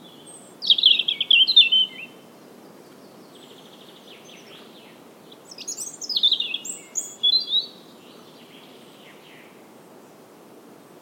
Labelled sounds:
European Robin (Erithacus rubecula)
- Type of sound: song